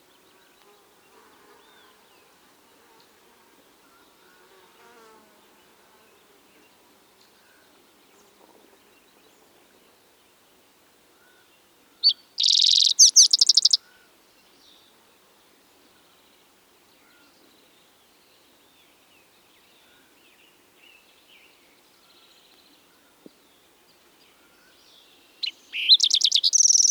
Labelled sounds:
Green-tailed Towhee (Pipilo chlorurus)
- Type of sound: song